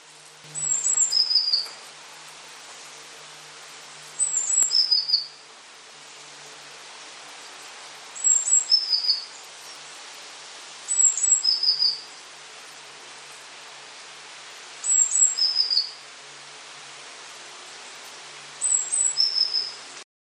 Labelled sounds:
Eurasian Blue Tit (Cyanistes caeruleus)
- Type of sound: song
- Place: Pléhédel, Côtes-d'Armor, Bretagne, France
- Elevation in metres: 100
- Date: 2020-09-24 12:00